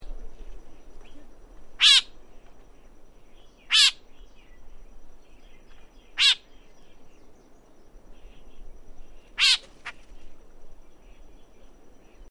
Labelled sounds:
Galapagos Mockingbird (Mimus parvulus)
- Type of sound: call
- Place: Camino a Bahia Tortuga, Puerto Ayora, Santa Cruz, Galapagos, Ecuador
- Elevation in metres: 20
- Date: 2011-04-01 06:43
- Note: alarm calls